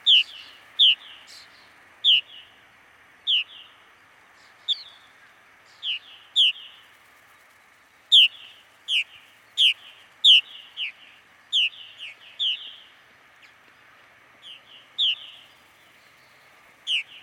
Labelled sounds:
Purple Martin (Progne subis)
- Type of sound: flight call